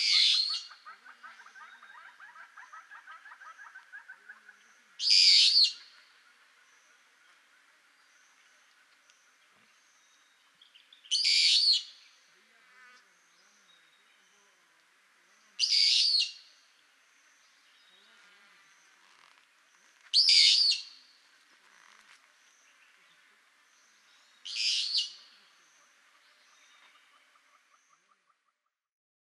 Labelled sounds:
Red-bellied Parrot (Poicephalus rufiventris)
- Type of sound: call